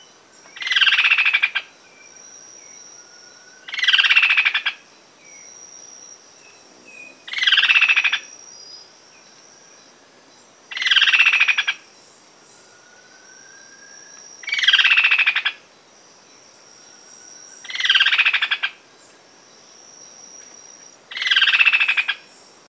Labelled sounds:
Buff-throated Foliage-gleaner (Automolus ochrolaemus)
- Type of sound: song